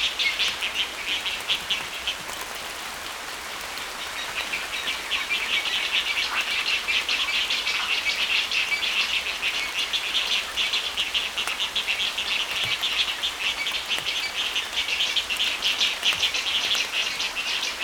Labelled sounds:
Grey Heron (Ardea cinerea)